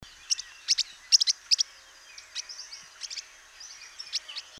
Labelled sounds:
Green-rumped Parrotlet (Forpus passerinus)
- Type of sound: flight call
- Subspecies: passerinus
- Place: fields S of Peperpot plantation, Meerzorg, Commewijne, Suriname
- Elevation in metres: 10
- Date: 2019-08-08 07:30
- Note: Two birds overhead, clearly short-tailed and fast flying, presumed to be this species, also by location